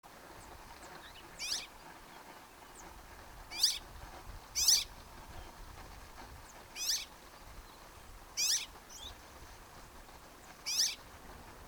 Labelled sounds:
Rock Sparrow (Petronia petronia)
- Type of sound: call, song
- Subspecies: exigua
- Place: Büzeyir, Lerik, Ardabil Province, Azerbaijan
- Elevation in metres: 1500
- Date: 2019-04-12 07:30